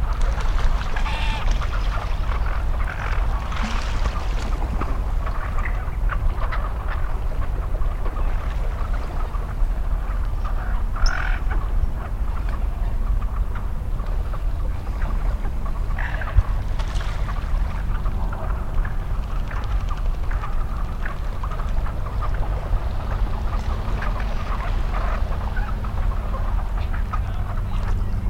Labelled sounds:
Tufted Duck (Aythya fuligula)
- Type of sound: call